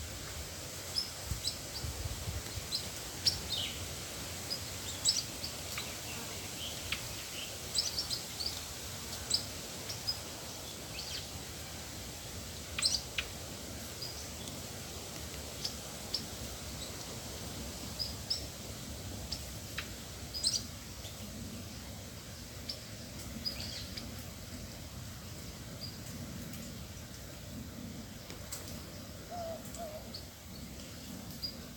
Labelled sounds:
Crimson Finch (Neochmia phaeton)
- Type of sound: call, song
- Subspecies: phaeton
- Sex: female, male
- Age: adult
- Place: Muirhead, City of Darwin, Northern Territory, Australia
- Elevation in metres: 20
- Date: 2023-10-30 17:55